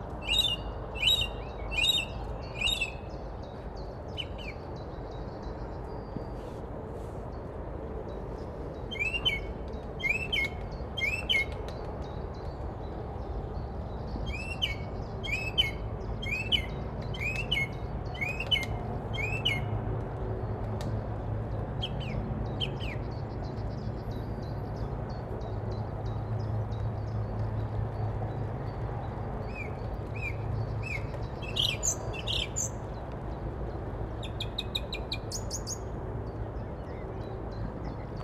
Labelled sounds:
Song Thrush (Turdus philomelos)
- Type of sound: song